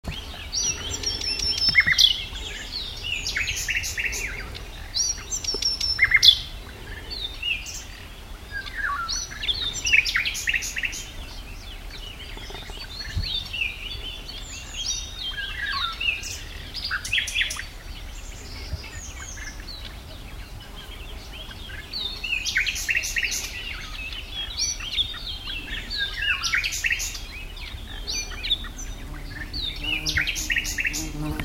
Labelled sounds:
Common Nightingale (Luscinia megarhynchos)
- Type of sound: song
- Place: Somogysárd, Kaposvári, Somogy County, Hungary
- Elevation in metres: 20
- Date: 2017-05-14 08:30
- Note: next to accommodation road from scrogs